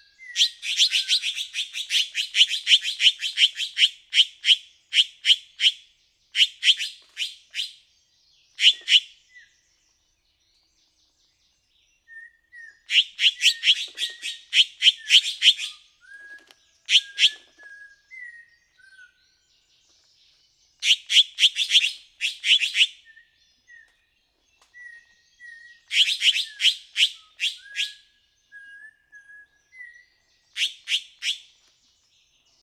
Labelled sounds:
Mexican Jay (Aphelocoma wollweberi)
- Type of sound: call